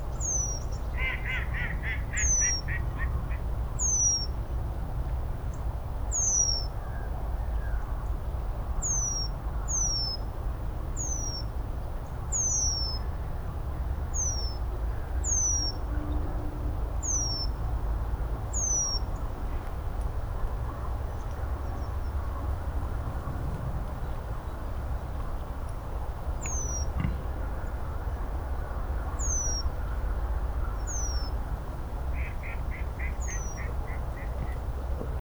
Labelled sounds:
Eurasian Penduline Tit (Remiz pendulinus)
- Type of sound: call